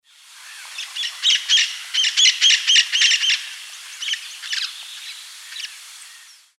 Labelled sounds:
Scaly-headed Parrot (Pionus maximiliani)
- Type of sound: call
- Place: Acambuco, Tartagal, Salta, Argentina
- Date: 2005-03-23